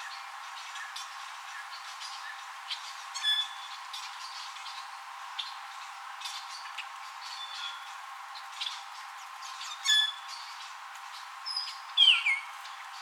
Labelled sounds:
Greater Antillean Grackle (Quiscalus niger)